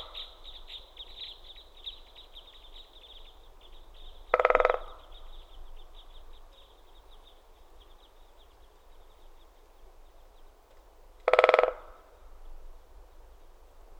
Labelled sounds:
Great Spotted Woodpecker (Dendrocopos major)